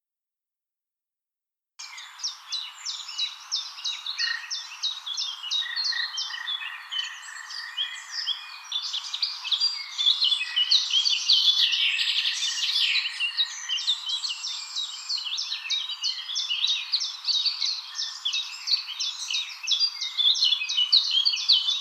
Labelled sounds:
Black Woodpecker (Dryocopus martius)
- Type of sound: flight call